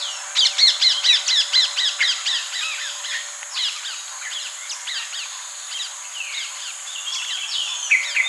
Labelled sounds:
Rose-ringed Parakeet (Psittacula krameri)
- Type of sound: flight call
- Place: Kranji Marshes, Singapore
- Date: 2020-04-06 09:32